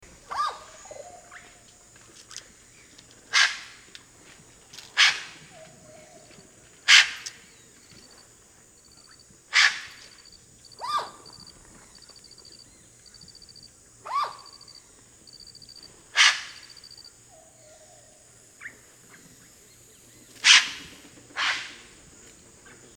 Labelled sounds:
Casqued Oropendola (Cacicus oseryi)
- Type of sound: call
- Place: Yasuní Research Station, Parque Nacional Yasuní, Orellana, Ecuador
- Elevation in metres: 250
- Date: 2010-08-23 16:40